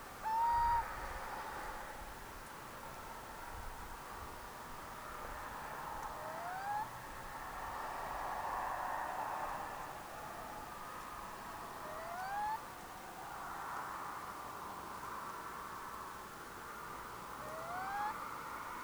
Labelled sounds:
Little Owl (Athene noctua)
- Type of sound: song
- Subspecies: noctua
- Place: Tiszafüred, egyeki elágazás (near Tiszafüred), Tiszafüred District, Jász-Nagykun-Szolnok, Hungary
- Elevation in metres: 90
- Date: 2010-11-05 20:30